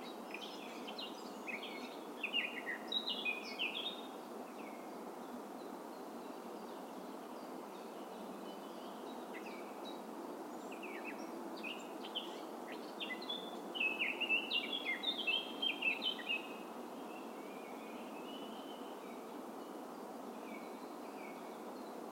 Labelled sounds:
Eurasian Blackcap (Sylvia atricapilla)
- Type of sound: song